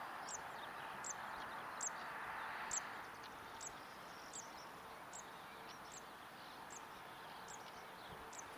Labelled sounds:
Zitting Cisticola (Cisticola juncidis)
- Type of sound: song
- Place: Saint-Rambert-d'Albon, Drôme, Auvergne-Rhône-Alpes, France
- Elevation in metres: 160
- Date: 2020-05-02 08:00